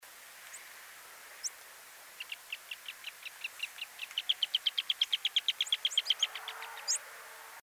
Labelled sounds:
White-bellied Cinclodes (Cinclodes palliatus)
- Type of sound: song
- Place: Huarochirí, Junín, Peru
- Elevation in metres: 4800
- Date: 2015-07-15 11:30
- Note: Distant natural song from one bird (one of those from XC261365), unseen at time of recording, on peat bog